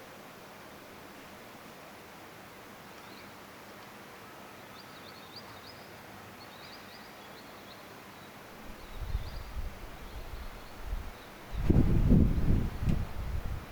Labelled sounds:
Green Sandpiper (Tringa ochropus)
- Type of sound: nocturnal flight call
- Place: Valencia city, Comunidad Valenciana, Spain
- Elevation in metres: 10
- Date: 2020-03-24 00:30